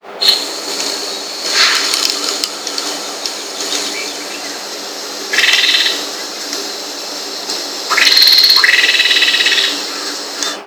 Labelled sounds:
Indian Scimitar Babbler (Pomatorhinus horsfieldii)
- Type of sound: alarm call
- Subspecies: horsfieldii
- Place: Mumbai, Mumbai Suburban, Maharashtra, India
- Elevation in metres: 50
- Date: 2016-05-07 18:30
- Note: Two Individual's were Calling